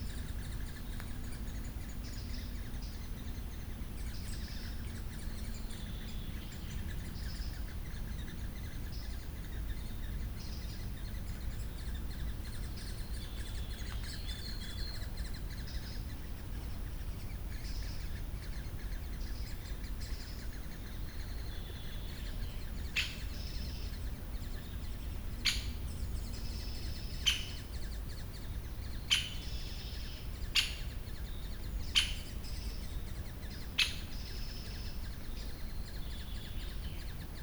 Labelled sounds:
Great Spotted Woodpecker (Dendrocopos major)